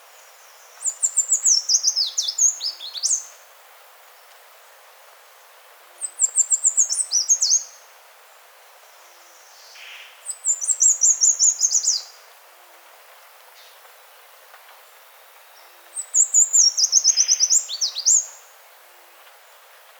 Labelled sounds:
Choco Vireo (Vireo masteri)
- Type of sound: song
- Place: Mashpi Road, Pichincha, Ecuador
- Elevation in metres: 1400
- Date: 2017-09-26 08:30